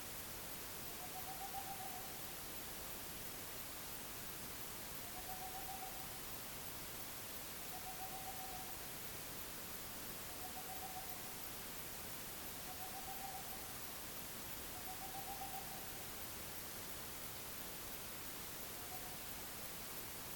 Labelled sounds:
Boreal Owl (Aegolius funereus)